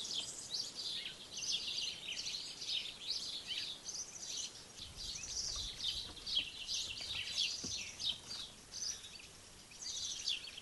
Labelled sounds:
House Sparrow (Passer domesticus)